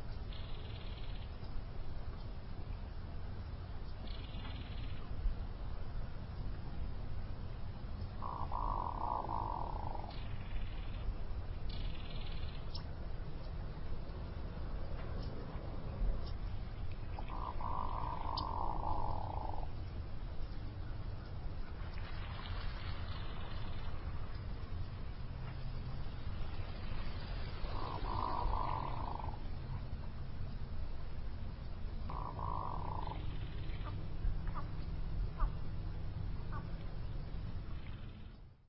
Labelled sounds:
Hooded Merganser (Lophodytes cucullatus)
- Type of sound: call